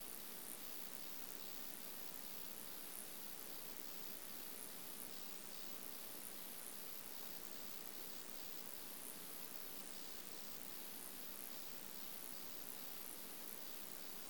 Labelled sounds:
Prenj Meadow Bush-cricket (Metrioptera prenjica)
- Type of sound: calling song
- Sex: male
- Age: adult
- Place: Durmitor, central part and eastern high plateau, Sedlo, Montenegro
- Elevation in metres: 1900
- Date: 1989-08-20
- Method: studio recording